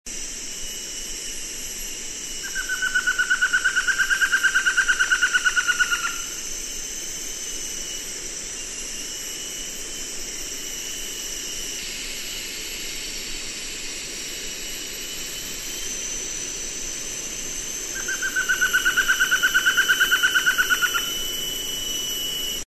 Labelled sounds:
Olive-backed Woodpecker (Gecinulus rafflesii)
- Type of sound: call
- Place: Kepayang, Gunung Palung National Park, West Kalimantan, Borneo, Indonesia
- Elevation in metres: 40
- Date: 2000-02-28
- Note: Call in response to playback of call and drum